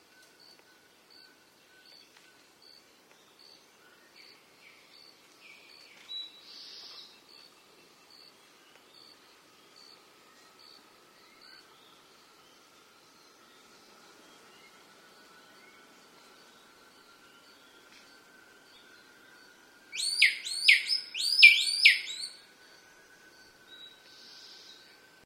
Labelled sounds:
Cinnamon-vented Piha (Lipaugus lanioides)
- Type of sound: song